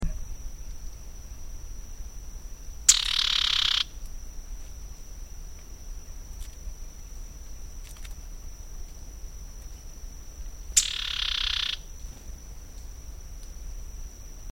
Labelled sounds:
Rufous-capped Spinetail (Synallaxis ruficapilla)
- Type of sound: call
- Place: Itajaí-mirim, Parque Nacional da Serra do Itajaí, Presidente Nereu, Santa Catarina, Brazil
- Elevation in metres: 400
- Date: 2009-04-02